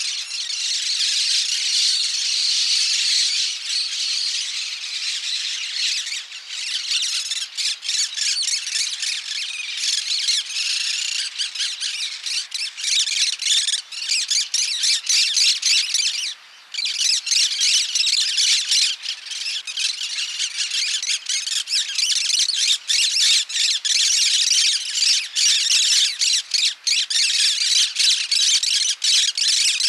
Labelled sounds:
Cliff Parakeet (Myiopsitta luchsi)